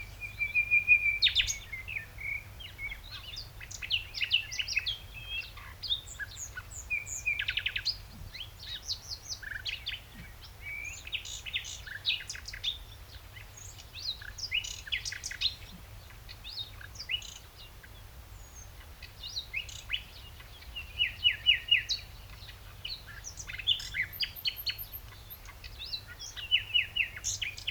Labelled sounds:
Common Nightingale (Luscinia megarhynchos)
- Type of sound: song